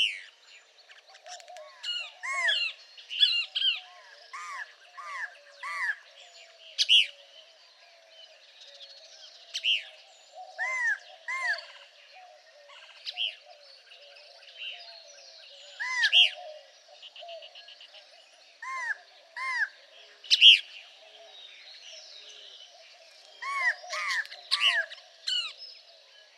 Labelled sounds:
Cassin's Kingbird (Tyrannus vociferans)
- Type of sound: call